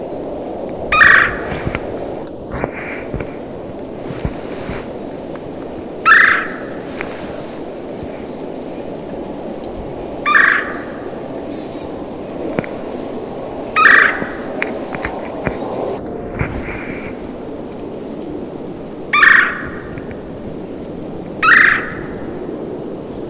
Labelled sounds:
Red-bellied Woodpecker (Melanerpes carolinus)
- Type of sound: call, calls from male
- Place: Michigan, Oakwoods Metropark, United States
- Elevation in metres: 185
- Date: 2007-02-09